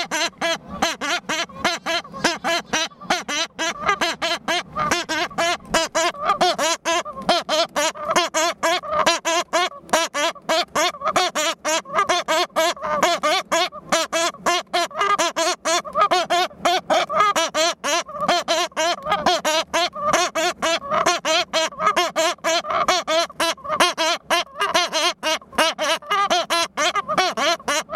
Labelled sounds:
Cory's Shearwater (Calonectris borealis)
- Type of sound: call